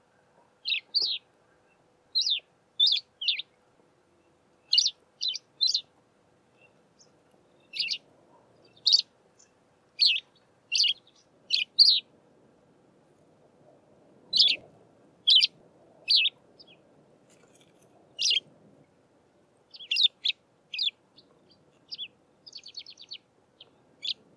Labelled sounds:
Red-capped Lark (Calandrella cinerea)
- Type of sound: song
- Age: adult
- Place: Ndlambe Local Municipality (near Lujiko), Western District, Eastern Cape, South Africa
- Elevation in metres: 150
- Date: 2021-08-07 12:00
- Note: Bird singing from a newly ploughed over land in late winter